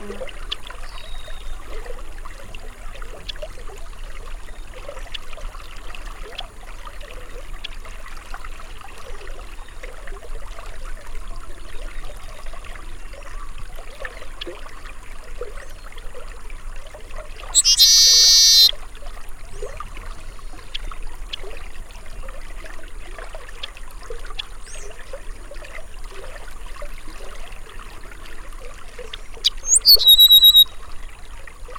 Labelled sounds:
Yellow-hooded Blackbird (Chrysomus icterocephalus)